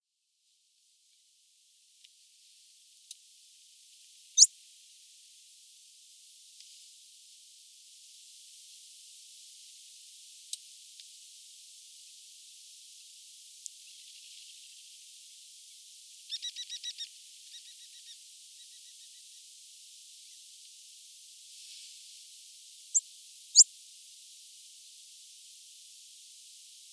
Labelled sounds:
Glacier Finch (Idiopsar speculifer)
- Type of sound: call
- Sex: female, male
- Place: Parinacota, XV Region, Chile
- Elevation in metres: 4400
- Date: 2019-08-03 08:00